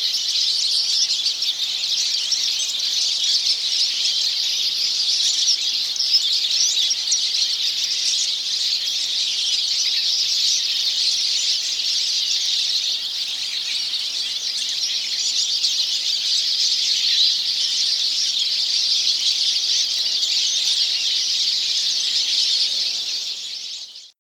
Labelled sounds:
Tibetan Serin (Spinus thibetanus)
- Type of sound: call